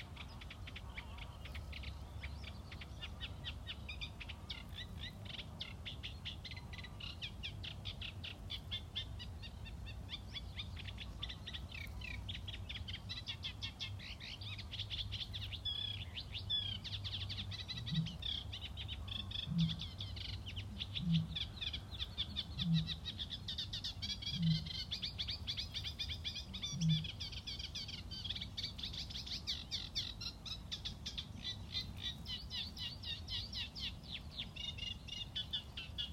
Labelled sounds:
Eurasian Reed Warbler (Acrocephalus scirpaceus)